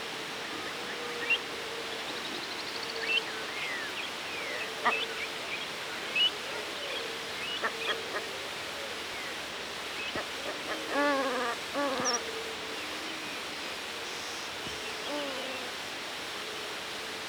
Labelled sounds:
Orinoco Goose (Neochen jubata)
- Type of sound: call, song
- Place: Rio Araguaia, Parque Estadual do Cantão, Pium, Tocantins, Brazil
- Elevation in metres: 160
- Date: 1999-09-20 8:01
- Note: DCB 278-12a